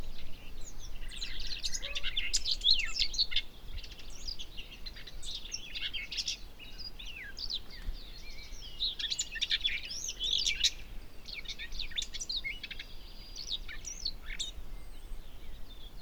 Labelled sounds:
Common Whitethroat (Curruca communis)
- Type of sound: subsong
- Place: Brandenburg (near Gartz (Oder)), Gryfino County, Brandenburg, Germany
- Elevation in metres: 10
- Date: 2017-05-06 14:00